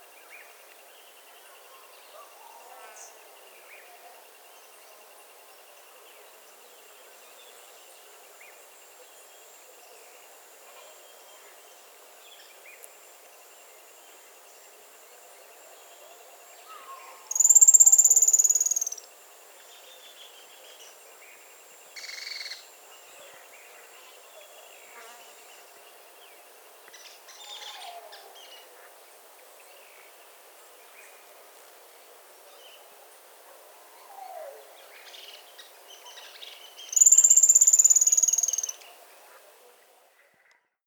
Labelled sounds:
Olivaceous Piculet (Picumnus olivaceus)
- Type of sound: song